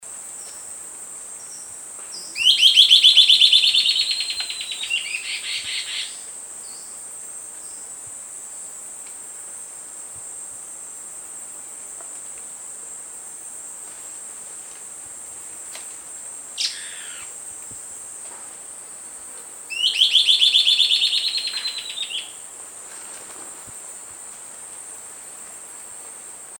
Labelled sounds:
Bicolored Antbird (Gymnopithys bicolor)
- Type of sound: song
- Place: Rio Silanche, Pedro Vicente Maldonado, Pichincha, Ecuador
- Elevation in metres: 450
- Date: 2009-06-01 13:30